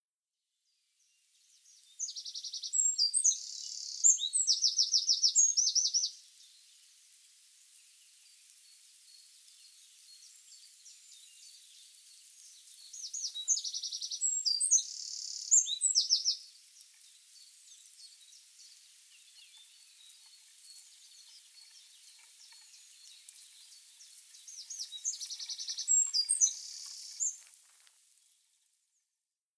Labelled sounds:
Eurasian Wren (Troglodytes troglodytes)
- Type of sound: song
- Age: adult
- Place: Arrondissement de Bernay (near Pont-Audemer), Eure, Normandie, France
- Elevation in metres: 80
- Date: 2023-03-31 12:40